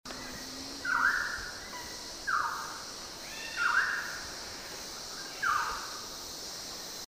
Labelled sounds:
New Britain Friarbird (Philemon cockerelli)
- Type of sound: call
- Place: Pokili Reserve, New Britain, Bismarck Archipelago, Papua New Guinea
- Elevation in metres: 20
- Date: 2009-08-20 10:00